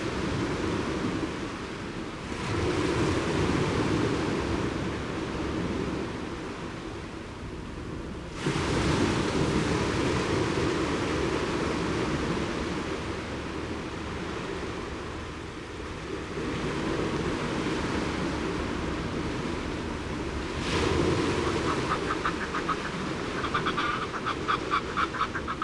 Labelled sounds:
Northern Fulmar (Fulmarus glacialis)
- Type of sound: call